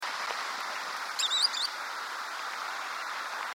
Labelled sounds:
Green Sandpiper (Tringa ochropus)
- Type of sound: call
- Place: HaGalil HaElyon, North District, Israel
- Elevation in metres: 60
- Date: 2013-11-15